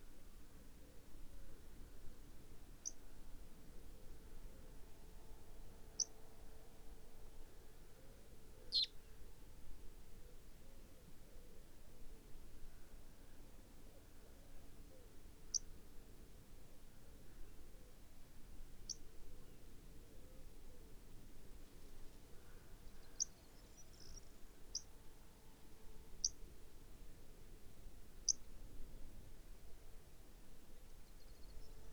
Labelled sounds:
Corn Bunting (Emberiza calandra)